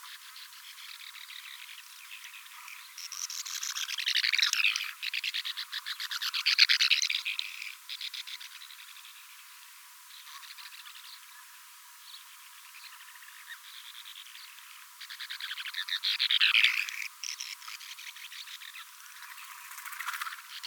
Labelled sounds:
Pale Martin (Riparia diluta)